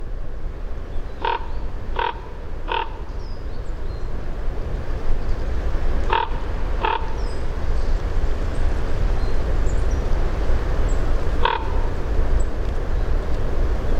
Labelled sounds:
Northern Raven (Corvus corax)
- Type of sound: call
- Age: adult
- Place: Great Britain (near Trimpley), Worcestershire, England, United Kingdom
- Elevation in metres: 60
- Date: 2024-01-04 15:00